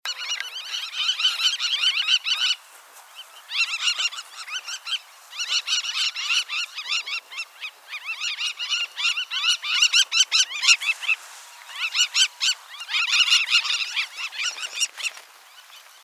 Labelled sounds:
Spot-breasted Lapwing (Vanellus melanocephalus)
- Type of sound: call
- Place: Bale, Oromia, Ethiopia
- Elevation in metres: 3100
- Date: 2015-01-12 13:14
- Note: Part of flock of about 200 birds